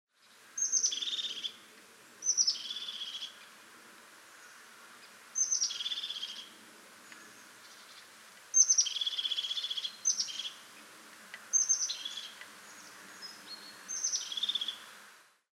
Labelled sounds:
European Crested Tit (Lophophanes cristatus)
- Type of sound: call
- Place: Kalmthout, Antwerpen, Vlaanderen, Belgium
- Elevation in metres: 20
- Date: 2018-01-30 11:00